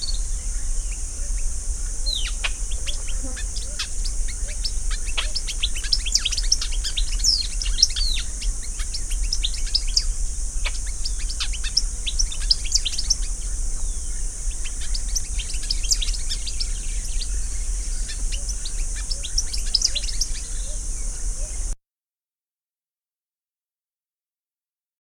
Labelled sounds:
Scrub Euphonia (Euphonia affinis)
- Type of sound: song